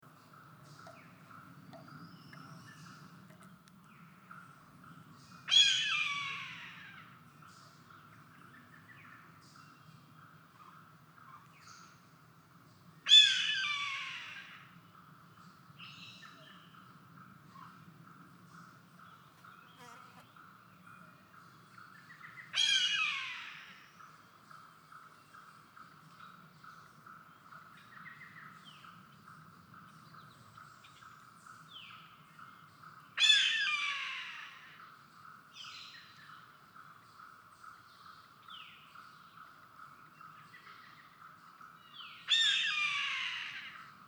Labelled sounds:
Red-tailed Hawk (Buteo jamaicensis)
- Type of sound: call
- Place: Hollis, Hillsborough County, New Hampshire, United States
- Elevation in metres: 100
- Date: 2020-06-28 07:00